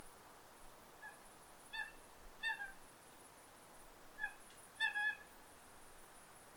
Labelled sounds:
Eurasian Coot (Fulica atra)
- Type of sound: call
- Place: Kreisfreie Stadt Erlangen (near Erlangen), Mittelfranken, Bayern, Germany
- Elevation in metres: 300
- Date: 2021-08-30 23:30
- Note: Thanks to Martin Billard for ID help!